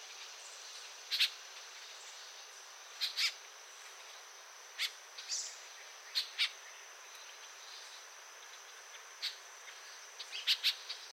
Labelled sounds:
Red-winged Blackbird (Agelaius phoeniceus)
- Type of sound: call